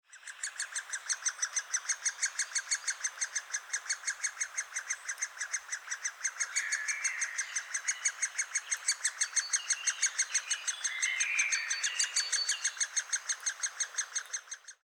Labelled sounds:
Great Spotted Woodpecker (Dendrocopos major)
- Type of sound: begging call
- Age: nestling
- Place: Gmina Iłowo-Osada (near Iłowo-Osada), Działdowo County, Warmian-Masurian Voivodeship, Poland
- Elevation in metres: 150
- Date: 2014-05-24 08:00